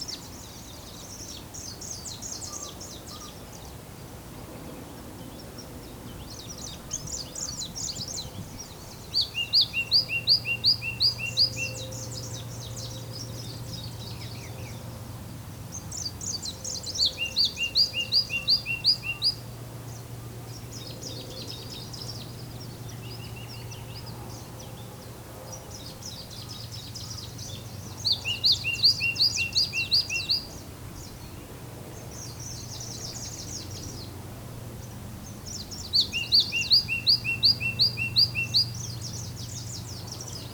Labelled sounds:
Great Tit (Parus major)
- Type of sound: song